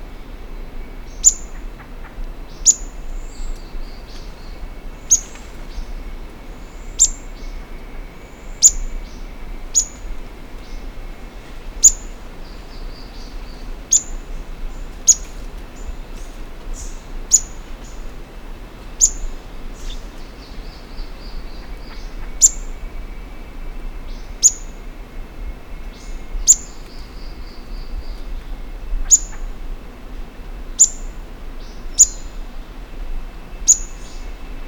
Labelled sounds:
Plain Xenops (Xenops minutus)
- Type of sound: call